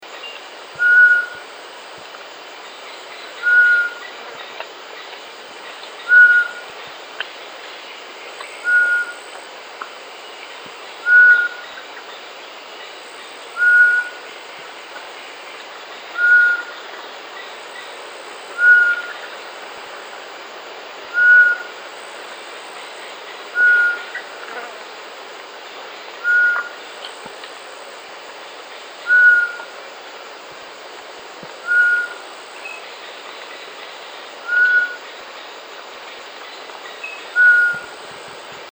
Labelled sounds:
White-tailed Alethe (Alethe diademata)
- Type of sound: song
- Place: Ankasa NR, Ghana
- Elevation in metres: 100
- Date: 2016-04-09